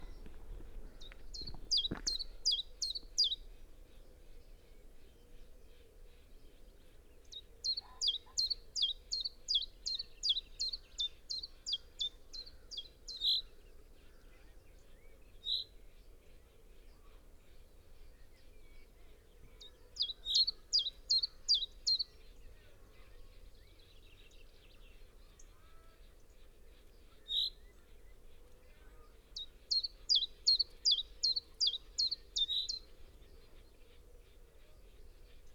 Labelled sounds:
Common Chiffchaff (Phylloscopus collybita)
- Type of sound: song
- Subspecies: collybita
- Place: Ryedale Disrict, (near West Lutton), North Yorkshire, England, United Kingdom
- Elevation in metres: 100
- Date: 2019-04-11 06:16